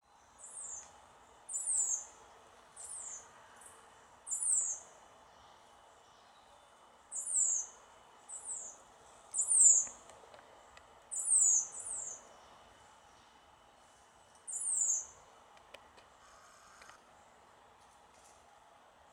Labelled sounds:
White-naped Brushfinch (Atlapetes albinucha)
- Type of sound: call
- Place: Parque El Boqueron, El Salvador
- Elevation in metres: 1800
- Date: 2015-08-18 14:00